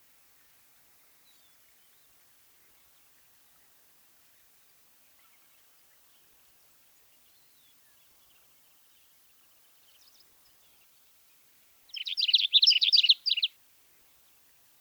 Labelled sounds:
Bell's Sparrow (Artemisiospiza belli)
- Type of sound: song